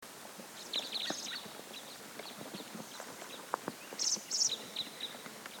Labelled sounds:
Red Crossbill (Loxia curvirostra)
- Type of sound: flight call
- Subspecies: altaiensis
- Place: Ongudaysky District, Altay, Russian Federation
- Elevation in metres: 2000
- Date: 2013-06-30
- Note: type x